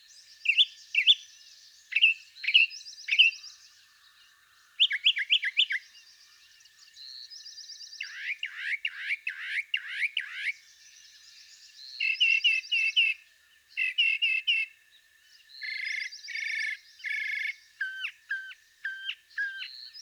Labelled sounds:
Northern Mockingbird (Mimus polyglottos)
- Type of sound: song